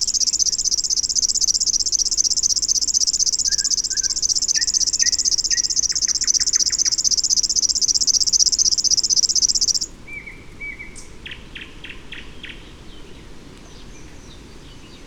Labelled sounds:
River Warbler (Locustella fluviatilis)
- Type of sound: song